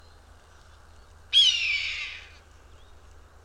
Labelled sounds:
Red-tailed Hawk (Buteo jamaicensis)
- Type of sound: flight call
- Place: Topolobampo, Ahome, Sinaloa, Mexico
- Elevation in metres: 0
- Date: 2020-01-13 07:30